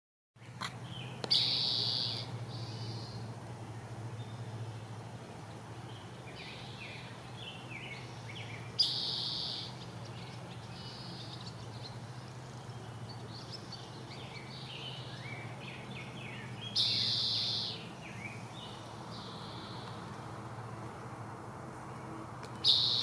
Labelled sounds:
Spotted Towhee (Pipilo maculatus)
- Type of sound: call
- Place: Vancouver Island (near Victoria), Capital, British Columbia, Canada
- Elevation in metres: 20
- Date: 2021-05-14 13:30